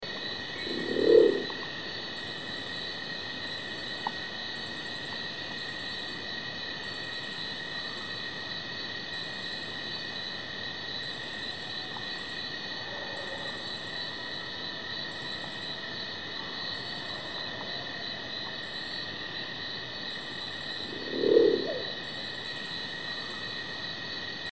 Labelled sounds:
Crested Owl (Lophostrix cristata)
- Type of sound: song
- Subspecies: stricklandi
- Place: Rancho Naturalista, Cartago, Costa Rica
- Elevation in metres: 950
- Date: 2019-02-17